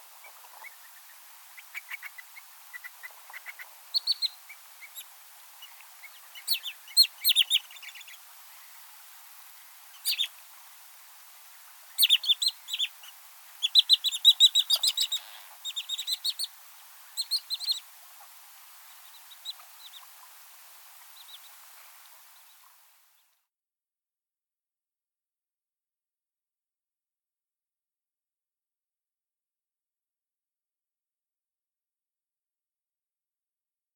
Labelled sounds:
Wood Sandpiper (Tringa glareola)
- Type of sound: call